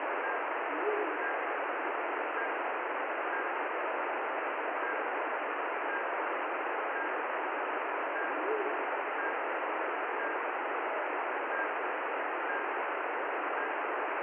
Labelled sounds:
African Wood Owl (Strix woodfordii)
- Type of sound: call
- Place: Mafuta_camp_site_forest_edge_near_Mafuta_village_South_Ukingu_(aka_Nguru)_Tanzania, Tanzania
- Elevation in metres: 603
- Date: 2021-08-15 5:27